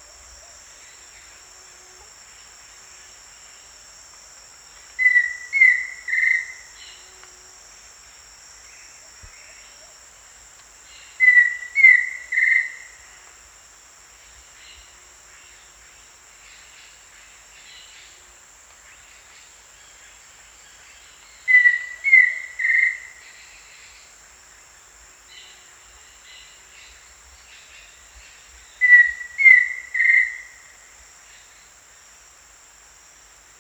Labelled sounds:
Pheasant Cuckoo (Dromococcyx phasianellus)
- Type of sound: song